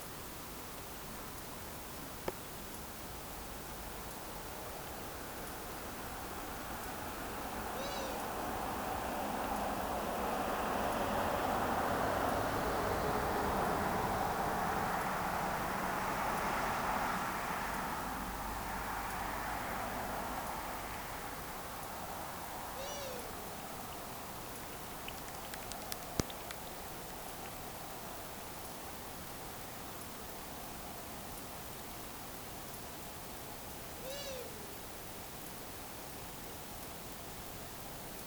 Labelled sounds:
Long-eared Owl (Asio otus)
- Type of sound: song